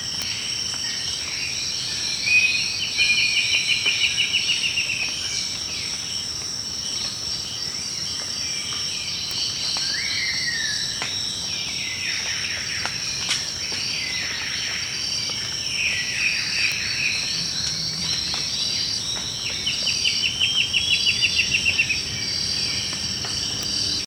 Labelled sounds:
Moustached Antwren (Myrmotherula ignota)
- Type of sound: song